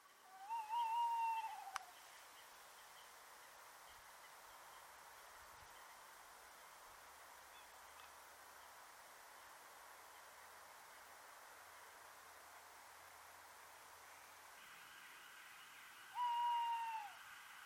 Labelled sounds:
Tawny Owl (Strix aluco)
- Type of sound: song
- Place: Kensington Garden, London, England, United Kingdom
- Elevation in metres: 20
- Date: 2017-04-21 20:30